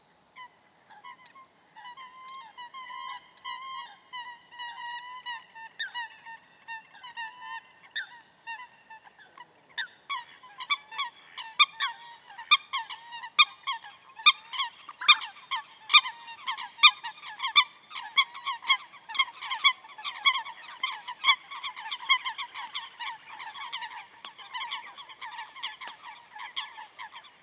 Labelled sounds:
Eurasian Coot (Fulica atra)
- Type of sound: call
- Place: Arrondissement de Montbard (near Époisses), Côte-d'Or, Bourgogne-Franche-Comté, France
- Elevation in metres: 240
- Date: 2023-03-24 23:04